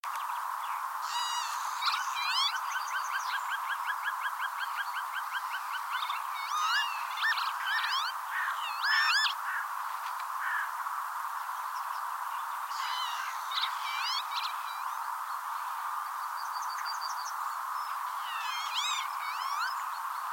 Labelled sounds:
Northern Lapwing (Vanellus vanellus)
- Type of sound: alarm call, call
- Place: Bellechasse, FR, Switzerland
- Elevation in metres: 440
- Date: 2017-03-04 10:30
- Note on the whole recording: Group of lapwings chasing a Carrion Crow